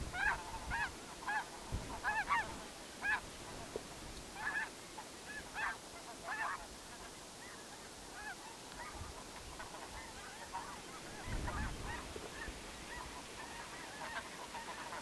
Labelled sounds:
Snow Goose (Anser caerulescens)
- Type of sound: call